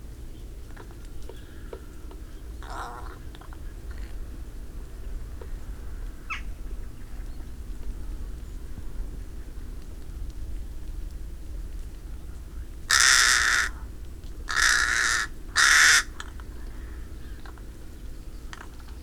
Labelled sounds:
Rook (Corvus frugilegus)
- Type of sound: call